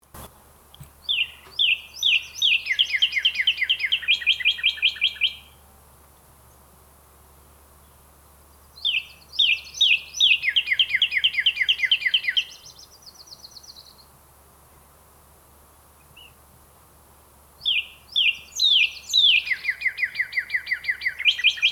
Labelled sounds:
Northern Cardinal (Cardinalis cardinalis)
- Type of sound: song
- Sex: male
- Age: adult
- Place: Waterman Creek, Yavapai County, Arizona, United States
- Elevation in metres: 1000
- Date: 2022-05-16 07:00
- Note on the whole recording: About 15m away in desert riparian